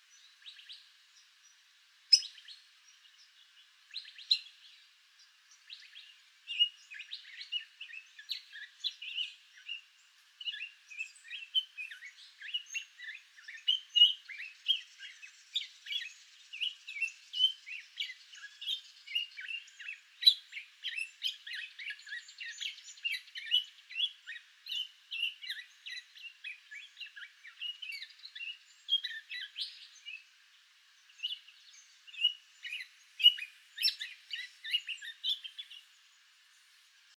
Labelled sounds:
Black-headed Grosbeak (Pheucticus melanocephalus)